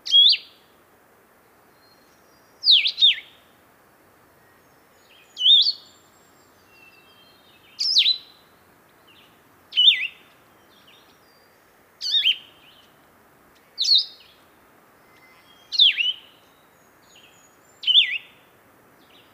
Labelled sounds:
Blue-headed Vireo (Vireo solitarius)
- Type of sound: song